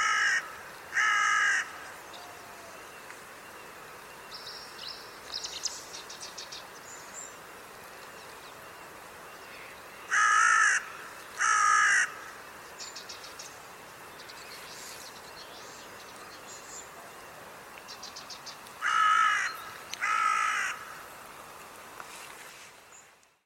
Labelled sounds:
Carrion Crow (Corvus corone)
- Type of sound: call